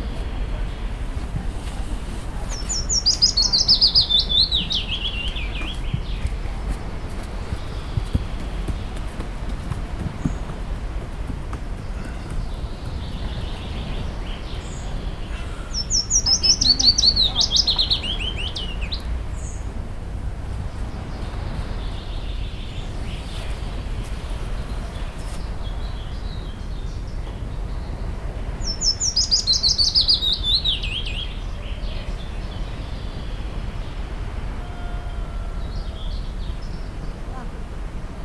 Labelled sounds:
Willow Warbler (Phylloscopus trochilus)
- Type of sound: song